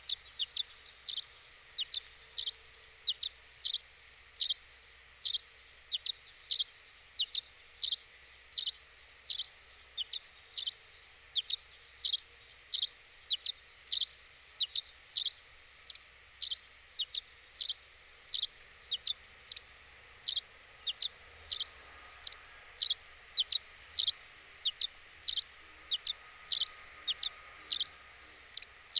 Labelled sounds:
Tree Swallow (Tachycineta bicolor)
- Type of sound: dawn song